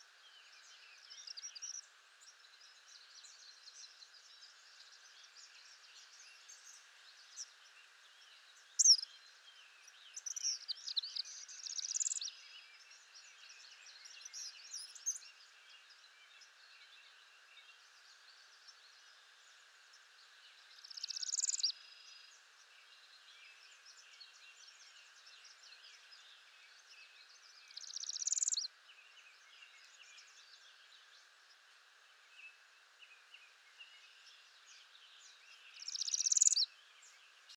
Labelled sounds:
Northern Parula (Setophaga americana)